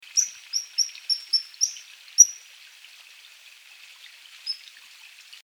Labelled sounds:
Half-collared Kingfisher (Alcedo semitorquata)
- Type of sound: call
- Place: Melka Ghebdu, Amhara, Ethiopia
- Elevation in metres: 1300
- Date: 2015-12-08